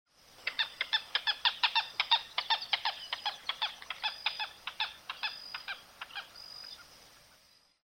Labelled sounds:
Wattled Jacana (Jacana jacana)
- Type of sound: call
- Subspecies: jacana
- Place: Serrania de Acambuco (Laguna Las Catas), Tartagal, Salta, Argentina
- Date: 2005-03-27